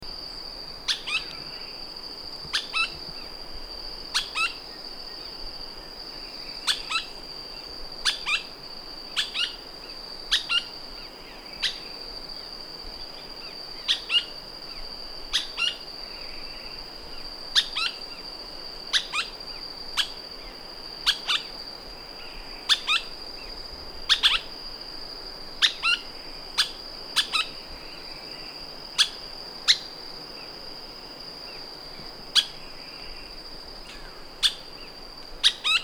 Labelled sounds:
White-eyed Foliage-gleaner (Automolus leucophthalmus)
- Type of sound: call, song
- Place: Brotas, São Paulo, Brazil
- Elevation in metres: 600
- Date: 2016-03-02 09:30